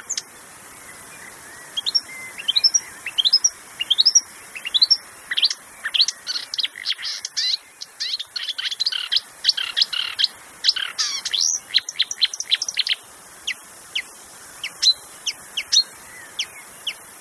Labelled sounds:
Marsh Warbler (Acrocephalus palustris)
- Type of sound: song